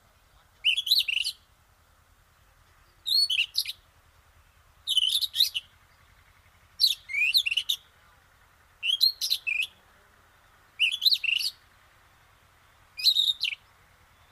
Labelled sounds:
Rufous-tailed Scrub Robin (Cercotrichas galactotes)
- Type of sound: song